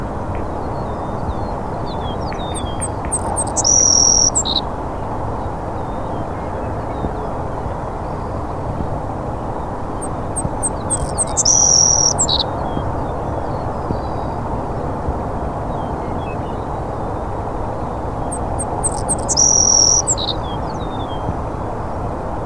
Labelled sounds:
Savannah Sparrow (Passerculus sandwichensis)
- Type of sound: song
- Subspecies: oblitus
- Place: Michigan, Willow Run Airport, United States
- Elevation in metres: 220
- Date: 2007-04-19
- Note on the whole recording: Traffic noise in background